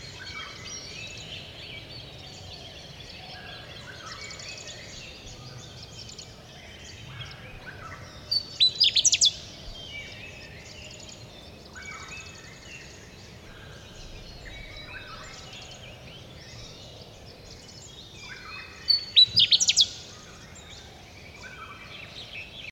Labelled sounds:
Pale-footed Bush Warbler (Urosphena pallidipes)
- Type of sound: song